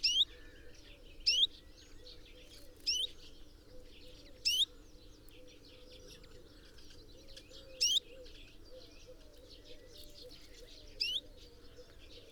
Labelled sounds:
Common Chiffchaff (Phylloscopus collybita)
- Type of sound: call